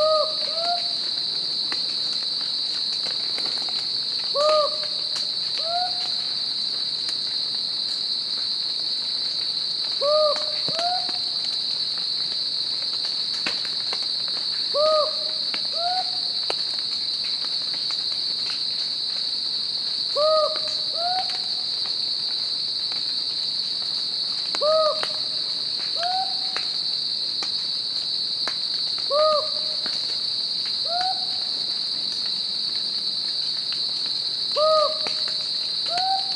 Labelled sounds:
Little Sumba Hawk-Owl (Ninox sumbaensis)